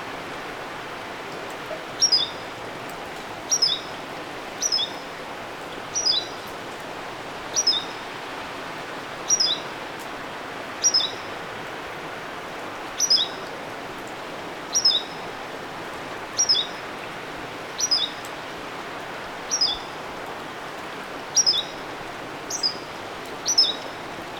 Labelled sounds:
Tepui Wren (Troglodytes rufulus)
- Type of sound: song
- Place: Venezuela cerro Roraima base camp, Bolivar, Venezuela
- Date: 2010-11-28